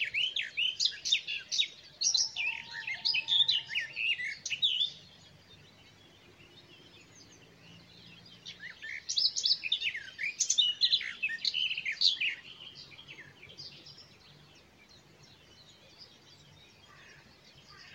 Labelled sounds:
Garden Warbler (Sylvia borin)
- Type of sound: song